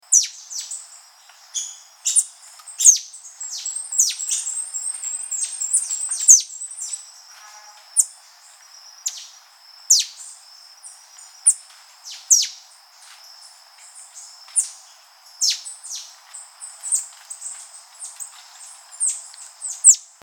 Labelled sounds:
Golden Tanager (Tangara arthus)
- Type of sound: call
- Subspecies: arthus
- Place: Rancho Grande, Parque Nacional Henri Pittier, Aragua, Venezuela
- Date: 2006-12-20 11:30